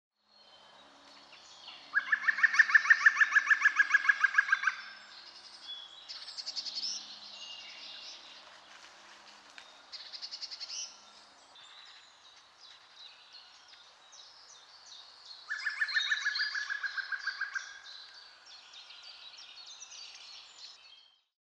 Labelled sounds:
European Green Woodpecker (Picus viridis)
- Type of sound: call
- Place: Zemst, Vlaams-Brabant, Vlaanderen, Belgium
- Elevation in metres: 10
- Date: 2019-03-22 14:10